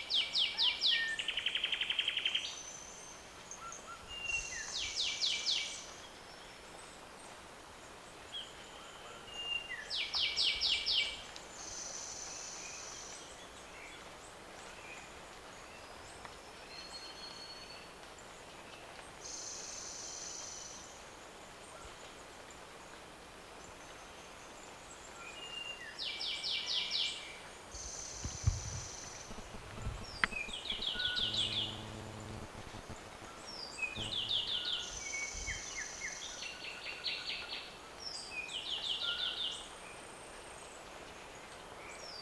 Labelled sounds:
Sepia-brown Wren (Cinnycerthia olivascens)
- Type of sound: song